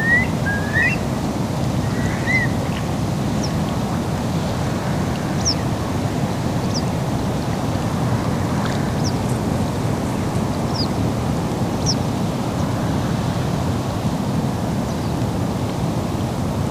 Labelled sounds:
Western Yellow Wagtail (Motacilla flava)
- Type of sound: flight call
- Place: Ireland (near Ballyvoge), Cork, County Cork, Ireland
- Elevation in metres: 50
- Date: 2021-08-31 07:30